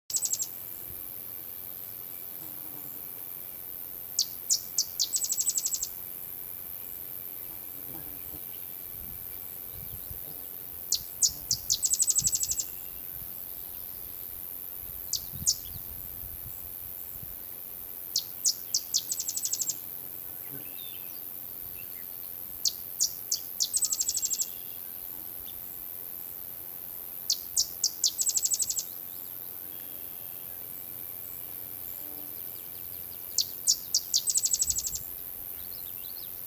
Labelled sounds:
Sedge Wren (Cistothorus stellaris)
- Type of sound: song
- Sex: male
- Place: Riethmiller Road Grassland, Waterloo Township, Jackson, County, MI, United States
- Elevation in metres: 280
- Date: 2013-07-04 15:00
- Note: Originally recorded as a video file with a Panasonic Lumix DMC-ZS7 digital camera. Converted to mp3 format with Free Studio Manager and unedited. Singing from sedges at edge of a large cattail marsh